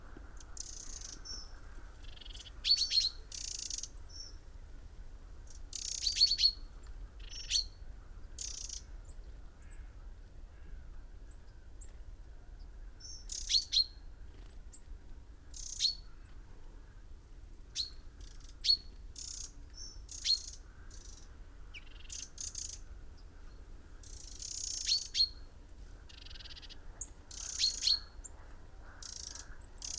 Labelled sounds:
Common Chaffinch (Fringilla coelebs)
- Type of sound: alarm call, call
- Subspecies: coelebs
- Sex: male
- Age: adult
- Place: Ryedale District, (near Helperthorpe), North Yorkshire, England, United Kingdom
- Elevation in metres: 80
- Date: 2019-10-13 08:17
- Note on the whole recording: Chaffinch call soundscape ... parabolic ... not filtered ... background noise ... birds reacting to close proximity of a sparrowhawk ..?